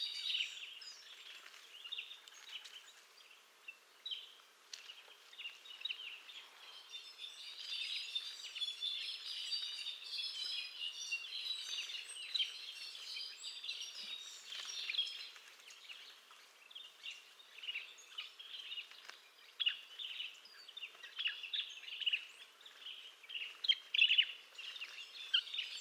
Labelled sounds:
Grey Silky-flycatcher (Ptiliogonys cinereus)
- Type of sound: call